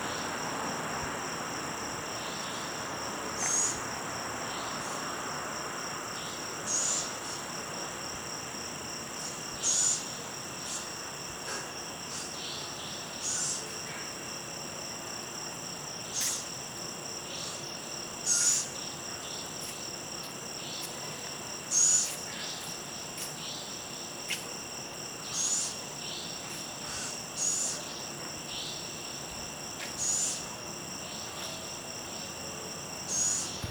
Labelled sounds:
Collared Scops Owl (Otus lettia)
- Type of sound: begging call